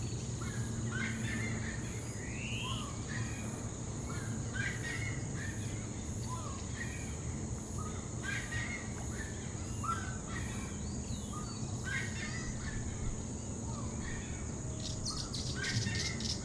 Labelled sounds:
Giant Wood Rail (Aramides ypecaha)
- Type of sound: song